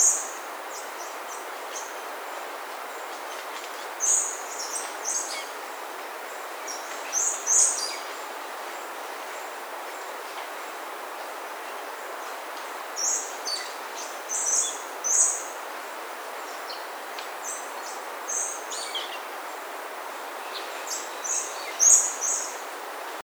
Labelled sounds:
Yellow-billed Lorikeet (Neopsittacus musschenbroekii)
- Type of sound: call